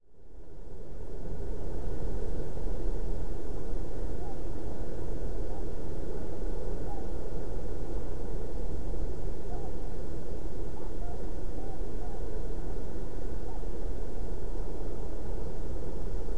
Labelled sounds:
Whooper Swan (Cygnus cygnus)
- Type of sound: nocturnal flight call
- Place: Landsort, Nynäshamn Municipality, Stockholms län, Sweden
- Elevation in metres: 10
- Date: 2021-11-09 02:30
- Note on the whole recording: Whooper Swan migrating in off the Baltic Sea at night, calling during migration